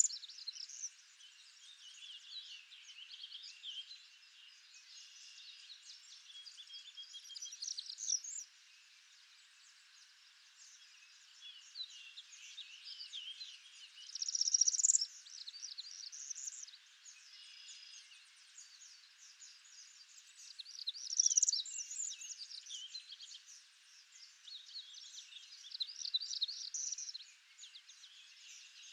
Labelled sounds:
Northern Parula (Setophaga americana)